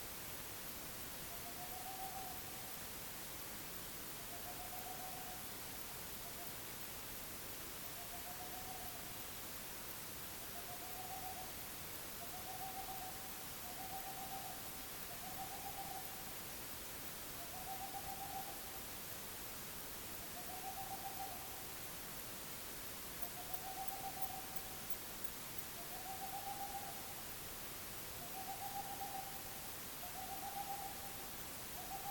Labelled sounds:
Boreal Owl (Aegolius funereus)
- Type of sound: song